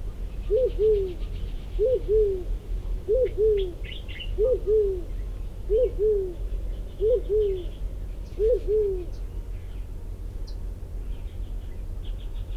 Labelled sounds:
Mourning Collared Dove (Streptopelia decipiens)
- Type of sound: song